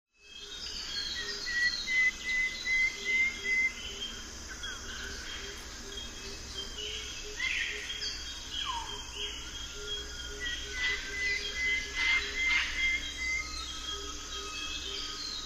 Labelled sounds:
Yellow Longbill (Macrosphenus flavicans)